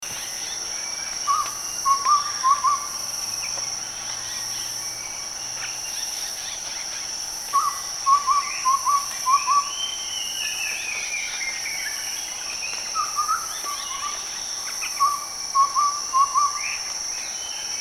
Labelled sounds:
Chestnut-rumped Babbler (Stachyris maculata)
- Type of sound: song
- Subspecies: maculata
- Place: Pahang; Deerland, Malaysia
- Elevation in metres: 35
- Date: 2009-11-15 09:00
- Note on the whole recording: Not seen but in an area with foraging flock, and several birds seem to be calling simultaneously, often overlapping. fairly low in vegetation of understory-lower canopy. The song has a variable number of notes, but usually with a distinctive gap between the first note and 3 (occasionally 2 on this cut) following couplets